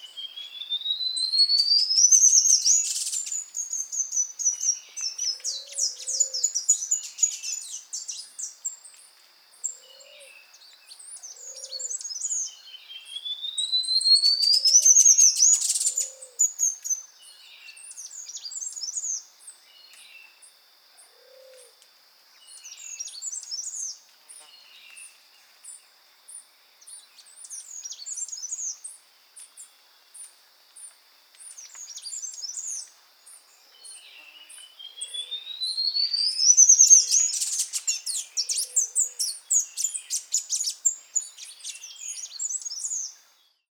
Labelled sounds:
Yungas Warbler (Basileuterus punctipectus)
- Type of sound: song